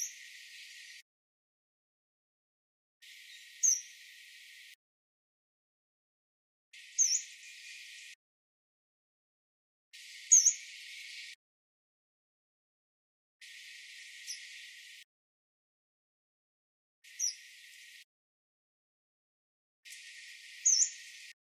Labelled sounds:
Yellow-browed Warbler (Phylloscopus inornatus)
- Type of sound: call